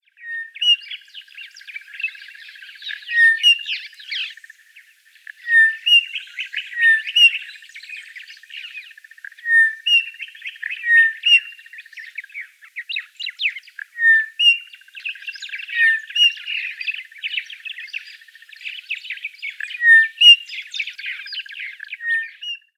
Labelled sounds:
Bokmakierie (Telophorus zeylonus)
- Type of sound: call
- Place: Klerksdorp, Southern DC, North West, South Africa
- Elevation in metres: 1500
- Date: 2019-09-14 09:00
- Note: Calling from single tree in open farmyard